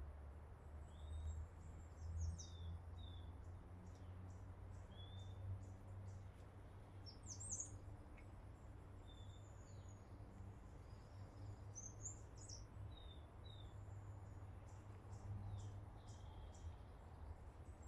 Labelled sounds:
American Redstart (Setophaga ruticilla)
- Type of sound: song